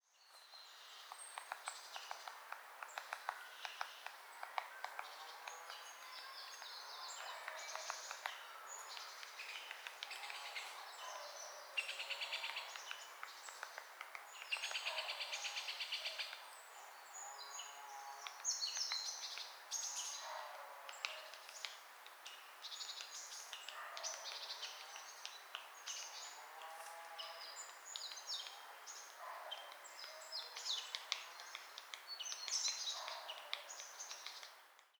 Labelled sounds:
Syrian Woodpecker (Dendrocopos syriacus)
- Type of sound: call
- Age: adult
- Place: Ponichala Reserve, Georgia
- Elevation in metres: 360
- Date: 2021-09-29 09:30